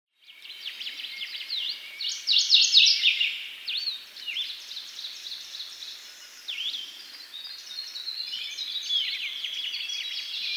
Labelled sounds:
Mourning Warbler (Geothlypis philadelphia)
- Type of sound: song
- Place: Hedbom Logging Rd (near Floodwood), Aitkin County, Minnesota, United States
- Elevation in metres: 380
- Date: 2011-05-28 06:00